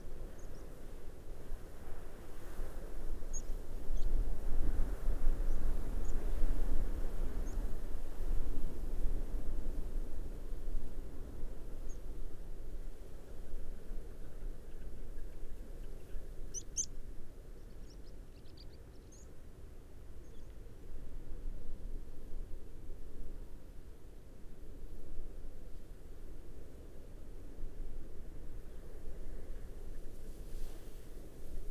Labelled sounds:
Meadow Pipit (Anthus pratensis)